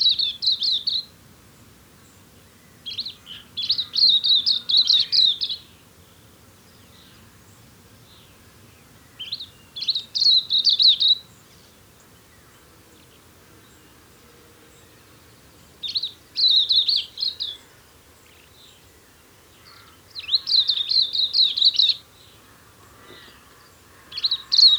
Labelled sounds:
Silvereye (Zosterops lateralis)
- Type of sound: song